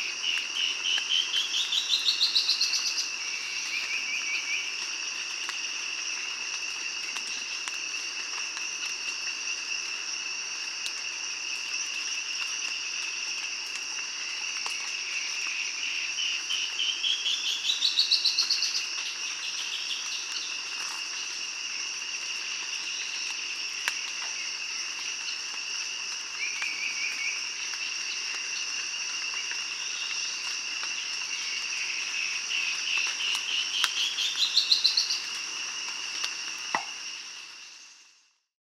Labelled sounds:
Dusky-throated Antshrike (Thamnomanes ardesiacus)